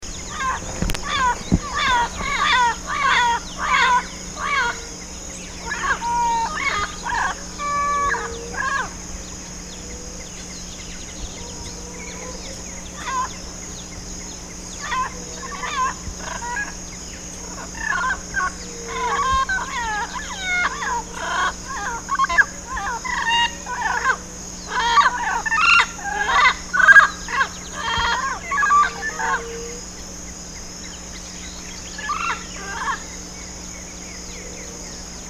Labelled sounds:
Yellow-crowned Amazon (Amazona ochrocephala)
- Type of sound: song
- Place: Parauapebas, Parauapebas, Pará, Brazil
- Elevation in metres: 170
- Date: 2015-02-07 08:00